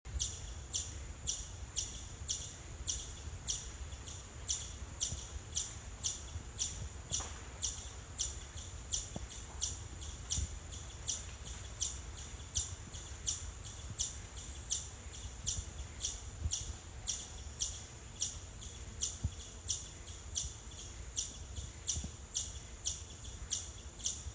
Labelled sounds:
Long-tailed Hermit (Phaethornis superciliosus)
- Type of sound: song
- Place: Near Iwokrama, Guyana
- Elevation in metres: 20
- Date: 2006-11-23